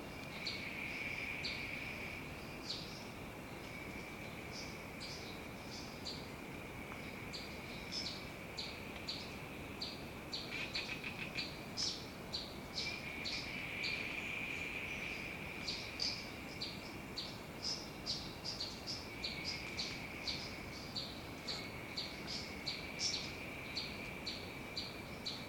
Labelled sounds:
Common Bush Tanager (Chlorospingus flavopectus)